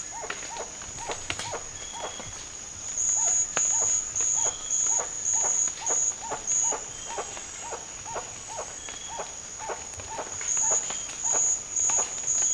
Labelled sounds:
Spix's Guan (Penelope jacquacu)
- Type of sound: call